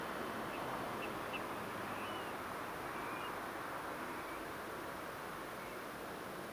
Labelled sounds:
Water Rail (Rallus aquaticus)
- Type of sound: flight call, nocturnal flight call
- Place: Wijk bij Duurstede, Utrecht, Netherlands
- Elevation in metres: 4
- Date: 2019-03-20 00:00
- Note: Nocturnal migration, recorded from backyard, Olympus LS12. Quite some background noise